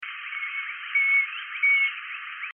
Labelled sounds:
Whistling Heron (Syrigma sibilatrix)
- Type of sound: flight call
- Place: Finca San Jorge, Morelia/Caquetá, Colombia
- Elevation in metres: 240
- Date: 2020-05-09 17:30